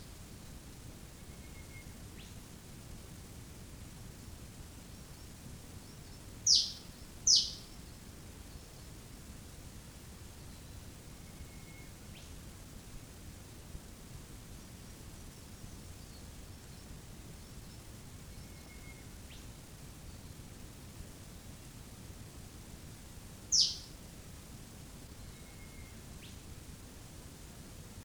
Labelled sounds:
Rufous Scrubbird (Atrichornis rufescens)
- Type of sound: call